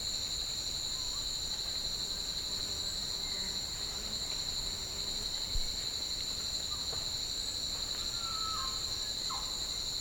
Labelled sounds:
Pavonine Quetzal (Pharomachrus pavoninus)